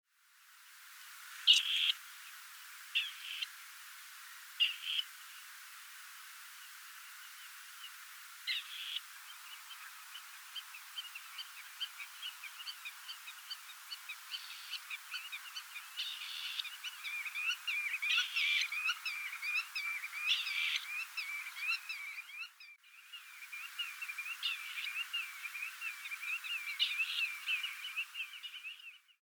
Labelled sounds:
Grey Partridge (Perdix perdix)
- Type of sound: song